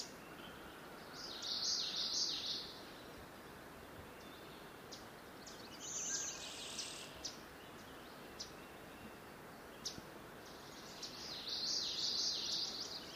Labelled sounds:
Blue-winged Warbler (Vermivora cyanoptera)
- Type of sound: song